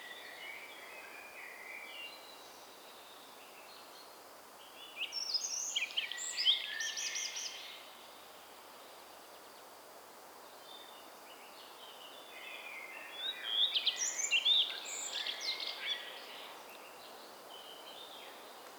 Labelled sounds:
Common Redstart (Phoenicurus phoenicurus)
- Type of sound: song